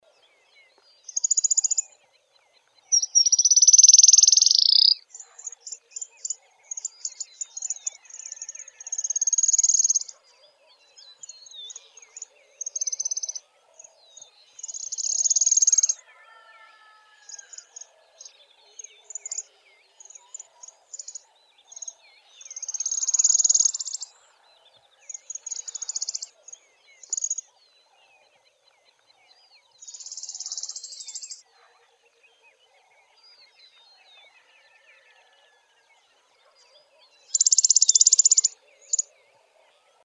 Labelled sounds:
African Firefinch (Lagonosticta rubricata)
- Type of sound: song
- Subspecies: rubricata
- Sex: male
- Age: adult
- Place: Mbombela (near Hazyview), Ehlanzeni, Mpumalanga, South Africa
- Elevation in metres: 500
- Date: 1974-03-17 08:00